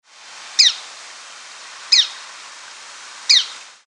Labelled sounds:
Chaco Earthcreeper (Tarphonomus certhioides)
- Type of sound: call
- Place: Quebrada San Vicente, San Luis, Argentina